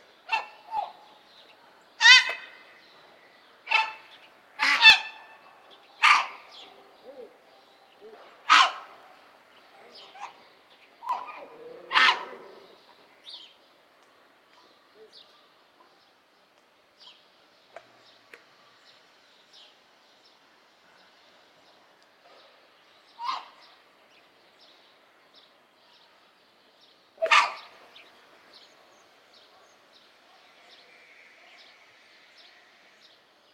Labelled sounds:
Grey Heron (Ardea cinerea)
- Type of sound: call